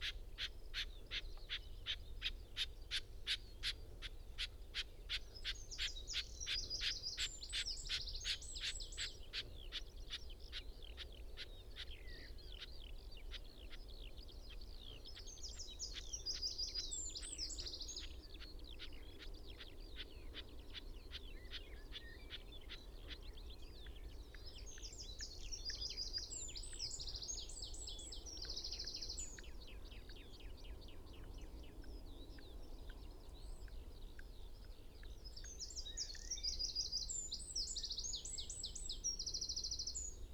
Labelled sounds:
Red-legged Partridge (Alectoris rufa)
- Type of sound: call